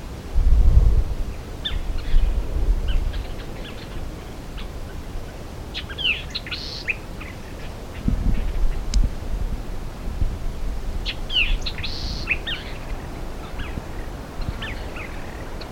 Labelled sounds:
White-eyed Vireo (Vireo griseus)
- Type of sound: song